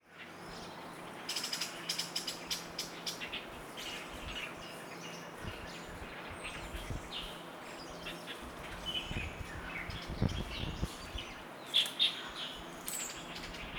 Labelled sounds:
Brown-headed Thrush (Turdus chrysolaus)
- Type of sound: call
- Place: Taiwan (near Jiji), Nantou County, Taiwan Province, Taiwan
- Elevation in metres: 260
- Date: 2021-03-16 08:54
- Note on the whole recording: The "tze-tze-tze-tze!" call between 2,500-12,500Hz given by an adult individual perching in the canopy of a tree. Bird sighted when calling